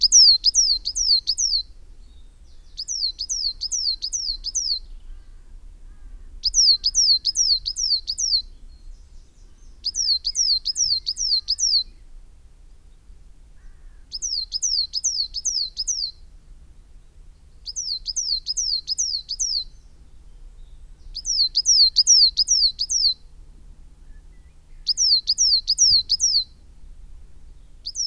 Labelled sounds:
Coal Tit (Periparus ater)
- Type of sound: song
- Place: Ryedale District (near West Lutton), North Yorkshire, England, United Kingdom
- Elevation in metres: 90
- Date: 2011-03-06 08:14